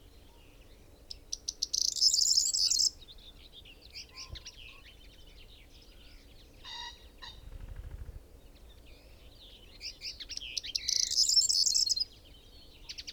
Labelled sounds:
Corn Bunting (Emberiza calandra)
- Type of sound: song